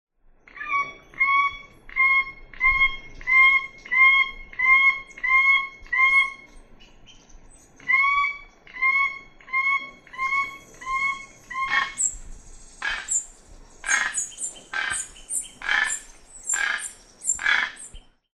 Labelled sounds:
Plate-billed Mountain Toucan (Andigena laminirostris)
- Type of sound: call, song
- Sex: male
- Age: adult
- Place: Mindo, Pichincha, Ecuador
- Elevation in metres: 2050
- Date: 2020-02-17 09:00